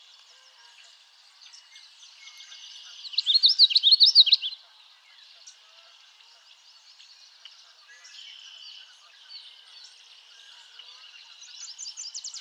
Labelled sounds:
Common Yellowthroat (Geothlypis trichas)
- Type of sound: song